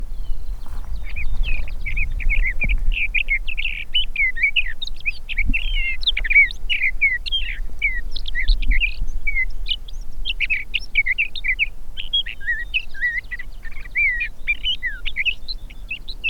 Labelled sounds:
Sage Thrasher (Oreoscoptes montanus)
- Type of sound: song
- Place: Marble Hot Springs Rd, Plumas Cty, California, United States
- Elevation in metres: 1486
- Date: 2010-06-13 09:55